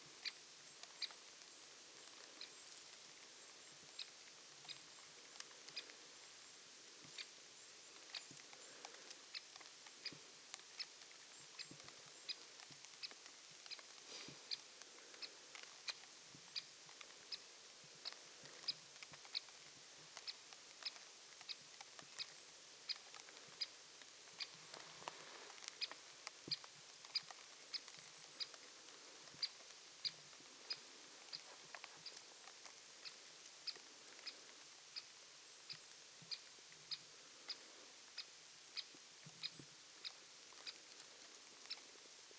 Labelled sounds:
Great Spotted Woodpecker (Dendrocopos major)
- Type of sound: call
- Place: Bois-d'Amont, Jura, Bourgogne-Franche-Comté, France
- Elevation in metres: 1200
- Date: 2021-01-01 08:00